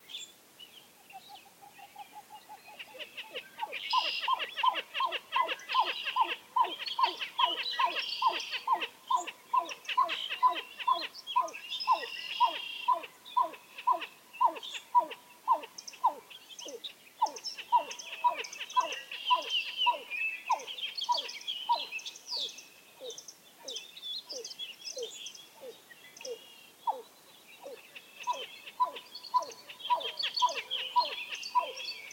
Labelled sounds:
Pied-billed Grebe (Podilymbus podiceps)
- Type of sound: song
- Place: Tawas Point, Michigan, United States
- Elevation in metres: 180
- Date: 2016-05-22 06:30
- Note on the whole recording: Editing: High-pass filter, some amplification, some noise reduction